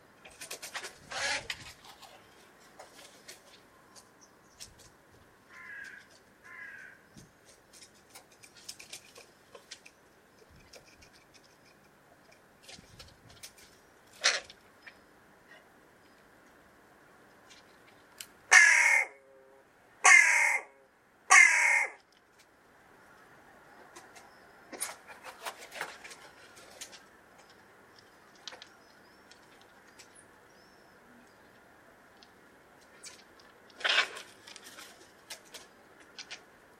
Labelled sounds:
Hooded Crow (Corvus cornix)
- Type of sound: call, subsong
- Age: adult, juvenile
- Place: Berlin-Kreuzberg, Germany
- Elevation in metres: 40
- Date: 2022-07-26 07:55
- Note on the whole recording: Adult and juvenile Hooded crows while foraging. Urban enviroment with maple, poplar, basswood and plane trees, and also some bushes and lawns. Feeding place covered with gravel. WS853. Gain: 0 dB; NR: -6 dB; LPF: No; HPF: No. 18°C, light wind sw, overcast. Bird ID verified by automatic wildlife camera